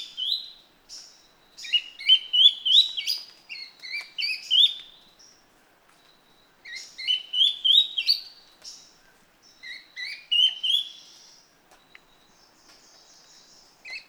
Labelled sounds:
Grey-throated Leaftosser (Sclerurus albigularis)
- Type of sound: song